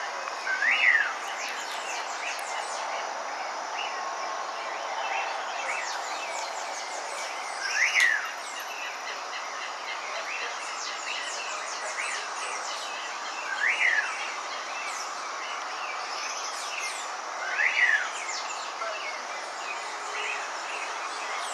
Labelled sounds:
Pauraque (Nyctidromus albicollis)
- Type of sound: song
- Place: Radisson Summit Hotel, Panamá, Panama
- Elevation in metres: 110
- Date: 2018-03-25 05:45